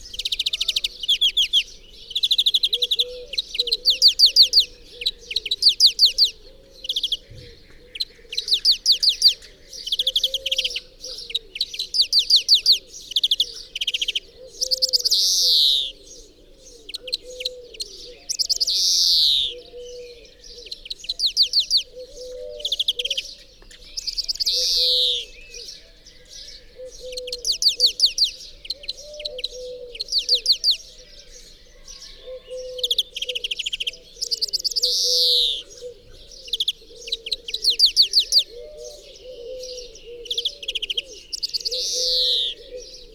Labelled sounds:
European Greenfinch (Chloris chloris)
- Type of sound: song